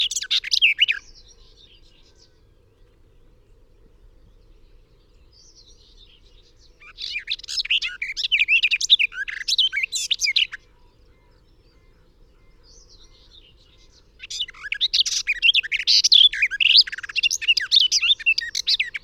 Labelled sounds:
Garden Warbler (Sylvia borin)
- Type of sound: song
- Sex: male
- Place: Ryedale District (near Helperthorpe), North Yorkshire, England, United Kingdom
- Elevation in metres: 80
- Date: 2010-05-22 06:05